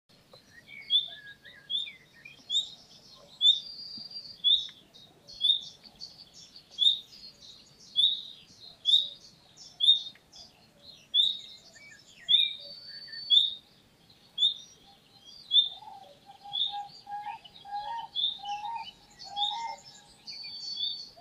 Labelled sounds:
Common Nightingale (Luscinia megarhynchos)
- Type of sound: call
- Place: Oder-Spree (near Storkow (Mark)), Brandenburg, Germany
- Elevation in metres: 40
- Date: 2019-06-24 04:34